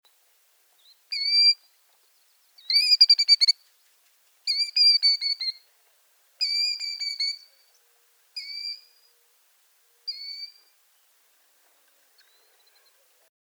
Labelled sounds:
Killdeer (Charadrius vociferus)
- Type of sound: flight call
- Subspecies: vociferus
- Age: adult
- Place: San Simon Cienega, Cochise County, Arizona, United States
- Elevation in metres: 1100
- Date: 2020-04-19 07:15
- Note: calls on flushing